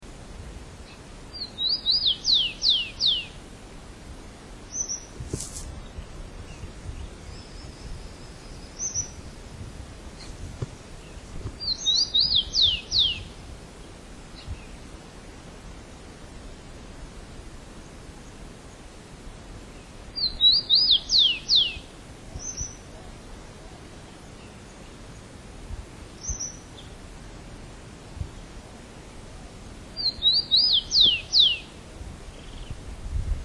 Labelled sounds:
Rufous-collared Sparrow (Zonotrichia capensis)
- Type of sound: song
- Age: adult
- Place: Serra da Caraunã, Água Branca, Alagoas, Brazil
- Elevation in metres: 500
- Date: 2009-03-27 06:30